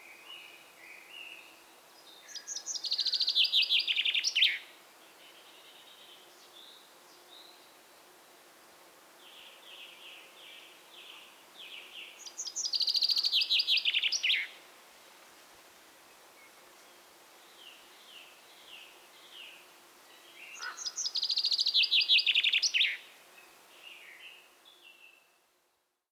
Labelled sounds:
Common Chaffinch (Fringilla coelebs)
- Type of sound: song